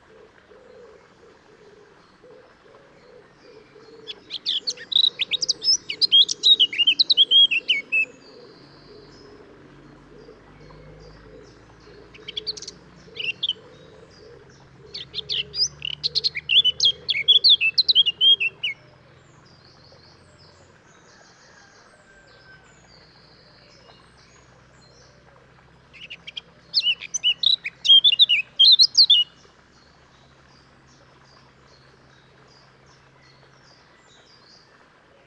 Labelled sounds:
Eurasian Blackcap (Sylvia atricapilla)
- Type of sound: song